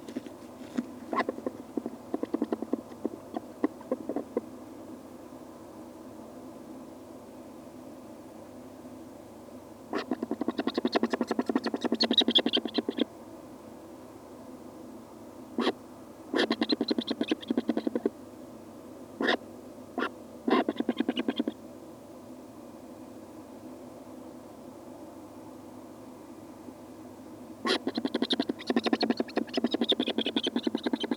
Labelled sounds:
Snow Petrel (Pagodroma nivea)
- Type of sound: call